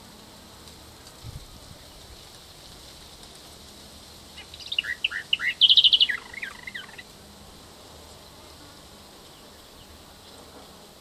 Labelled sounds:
Eastern Orphean Warbler (Curruca crassirostris)
- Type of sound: song